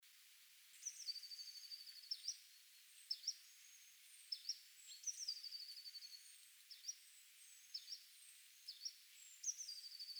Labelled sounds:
Hume's Leaf Warbler (Phylloscopus humei)
- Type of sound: call, trekroep
- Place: Vinkel, Maasdonk, Noord-Brabant, Netherlands
- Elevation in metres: 10
- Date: 2017-01-15 09:00